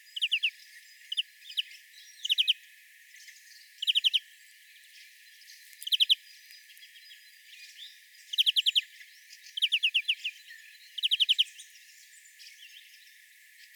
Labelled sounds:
European Greenfinch (Chloris chloris)
- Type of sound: call